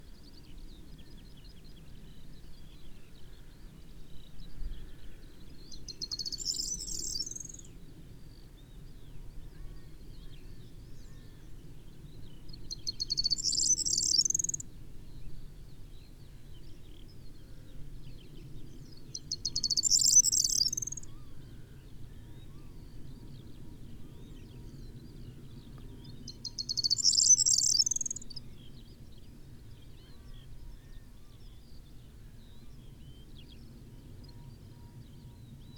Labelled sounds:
Corn Bunting (Emberiza calandra)
- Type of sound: song
- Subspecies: calandra
- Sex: male
- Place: Ryedale District (near Helperthorpe), North Yorkshire, England, United Kingdom
- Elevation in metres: 80
- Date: 2014-06-18 06:25